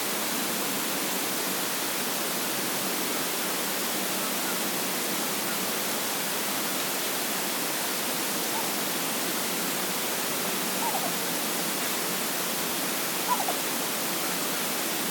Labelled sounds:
Western Screech Owl (Megascops kennicottii)
- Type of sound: call